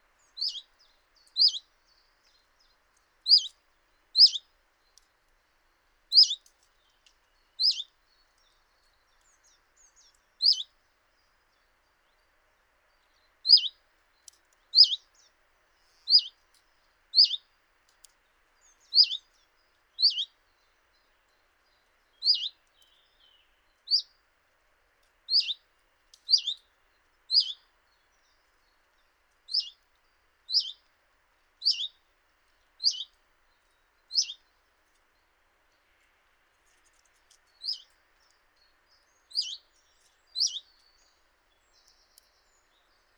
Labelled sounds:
Common Chiffchaff (Phylloscopus collybita)
- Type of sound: call